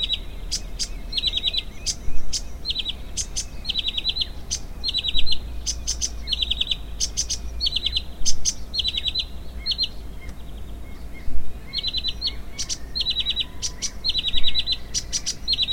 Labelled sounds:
Sedge Warbler (Acrocephalus schoenobaenus)
- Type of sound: song